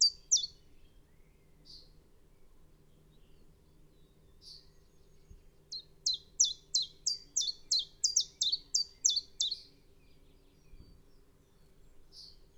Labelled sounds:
Common Chiffchaff (Phylloscopus collybita)
- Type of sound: song